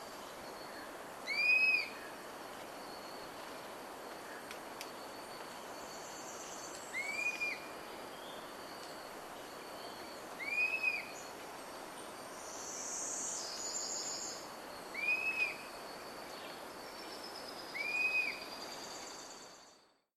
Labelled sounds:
Dusky-capped Flycatcher (Myiarchus tuberculifer)
- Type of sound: call